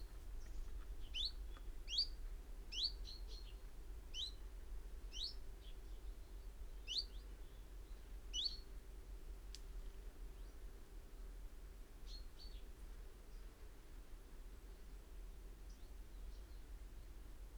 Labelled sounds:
Common Chiffchaff (Phylloscopus collybita)
- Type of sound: call, bill snaps
- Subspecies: collybita
- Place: Ryedale District (near West Lutton), North Yorkshire, England, United Kingdom
- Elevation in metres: 90
- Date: 2021-09-25 07:55